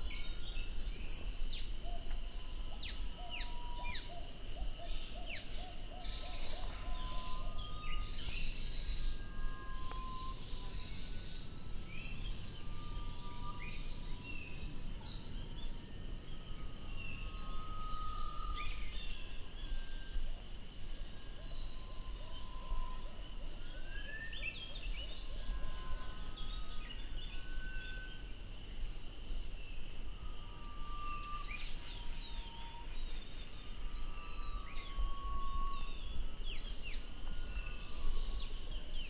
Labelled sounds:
Micronesian Starling (Aplonis opaca)
- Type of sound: call